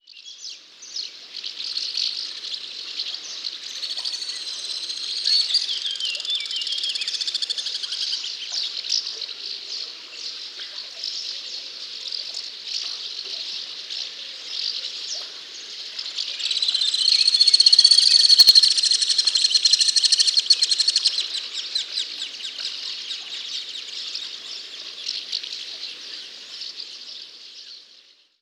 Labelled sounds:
Alpine Swift (Tachymarptis melba)
- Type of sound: begging call, call, flight call
- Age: adult, nestling
- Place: Monfragüe (near Torrejón el Rubio), Cáceres, Extremadura, Spain
- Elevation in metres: 260
- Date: 2023-06-06 07:00